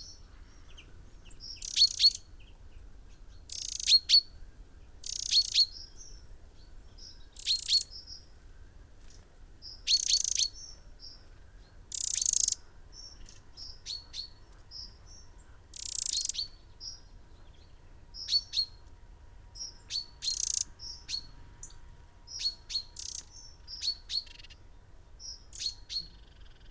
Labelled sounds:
Common Chaffinch (Fringilla coelebs)